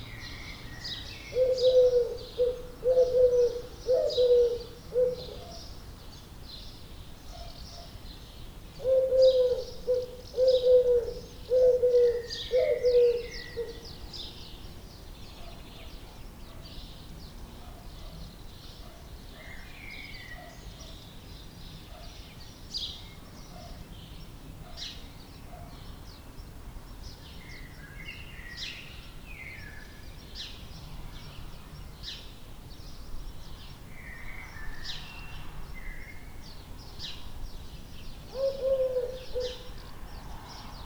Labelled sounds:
Eurasian Collared Dove (Streptopelia decaocto)